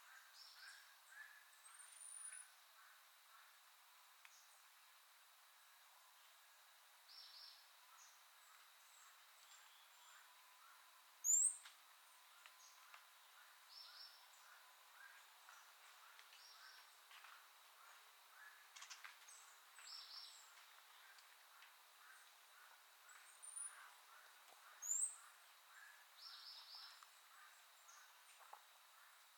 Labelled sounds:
Orange-breasted Fruiteater (Pipreola jucunda)
- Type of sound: call